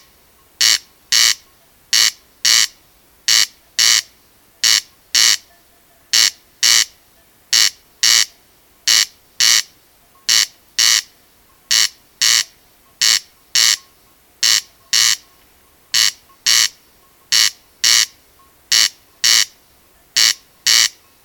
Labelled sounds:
Corn Crake (Crex crex)
- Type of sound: song